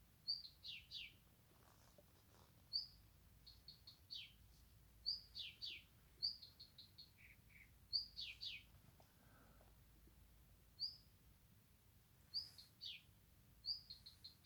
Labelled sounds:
Blyth's Reed Warbler (Acrocephalus dumetorum)
- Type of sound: song